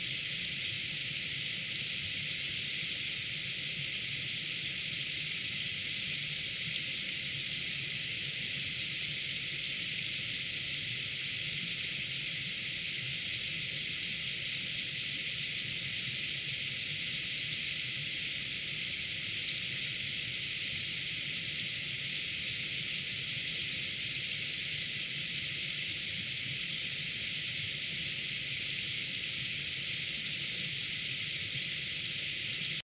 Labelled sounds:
White-throated Dipper (Cinclus cinclus)